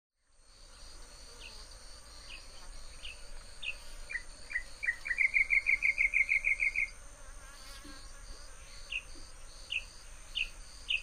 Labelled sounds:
White-winged Swamp Warbler (Bradypterus carpalis)
- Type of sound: song
- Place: Murchison falls National Park, Uganda
- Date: 2022-06-17 09:30